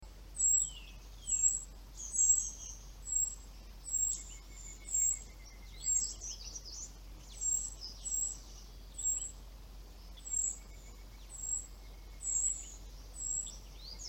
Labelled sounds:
Rufous-bellied Niltava (Niltava sundara)
- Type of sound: call
- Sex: female
- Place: Rabdentse, West Sikkim, Sikkim, India
- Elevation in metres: 2000
- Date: 2018-06-03 05:12